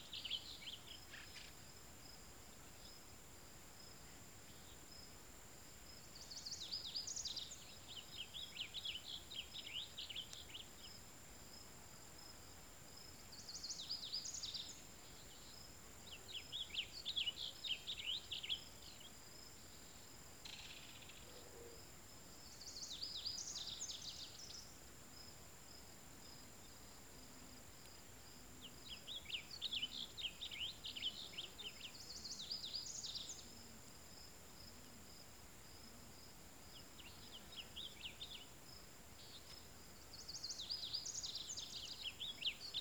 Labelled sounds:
Lazuli Bunting (Passerina amoena)
- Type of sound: song
- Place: Carrizo Canyon, Baca County, Colorado, United States
- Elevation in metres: 1500
- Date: 2016-06-09 19:44
- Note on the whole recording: Sitting in a cottonwood tree in the riparian area at the top of the canyon. The bunting is the higher of the two warbles and the Blue Grosbeak is lower. It was almost like they were dueting as they did this for over 10 minutes